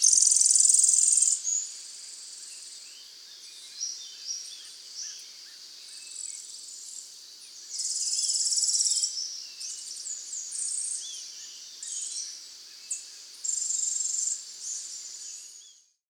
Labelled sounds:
Yellow-faced Grassquit (Tiaris olivaceus)
- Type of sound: song